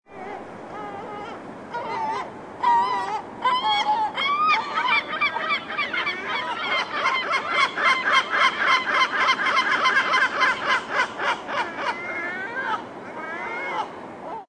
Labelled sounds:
Yellow-legged Gull (Larus michahellis)
- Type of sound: song
- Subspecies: atlantis
- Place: Montaña Clara, Lanzarote, Las Palmas, Canary Islands, Spain
- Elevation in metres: 200
- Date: 2020-01-06 06:00